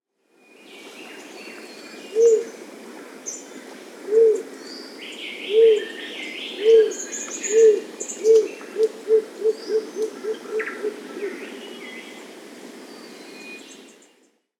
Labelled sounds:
Rose-crowned Fruit Dove (Ptilinopus regina)
- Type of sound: song
- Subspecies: regina
- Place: Eungella, Mackay Regional, Queensland, Australia
- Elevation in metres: 800
- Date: 2018-09-08 16:30